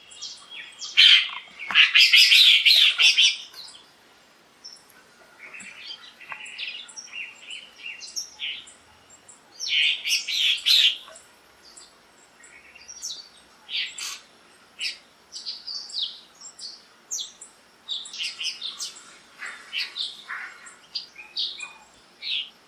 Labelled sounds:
Grey-breasted Martin (Progne chalybea)
- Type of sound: flight call, song
- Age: adult
- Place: Reserva do Setor Sítio de Recreio Caraíbas-Goiânia, Goiás, Brazil
- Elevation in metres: 750
- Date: 2020-03-23 10:42